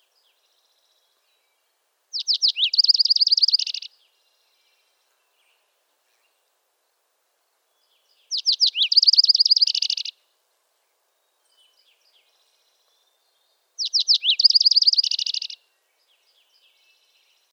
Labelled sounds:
Yellow-eyed Junco (Junco phaeonotus)
- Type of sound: song